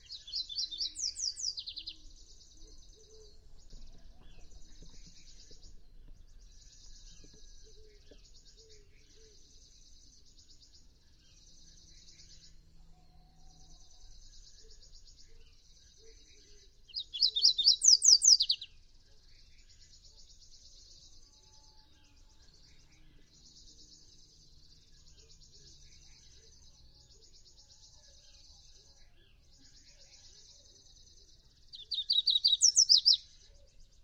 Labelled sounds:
American Yellow Warbler (Setophaga aestiva)
- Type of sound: song